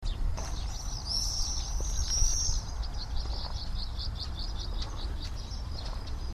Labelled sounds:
Common Swift (Apus apus)
- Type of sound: flight call
- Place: Margem do Rio Minho, Vila Nova de Cerveira, Viana do Castelo, Portugal
- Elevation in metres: 20
- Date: 2018-06-23 08:38